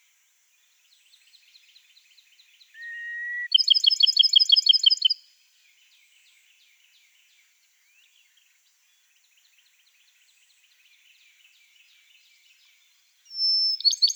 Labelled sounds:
Bachman's Sparrow (Peucaea aestivalis)
- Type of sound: song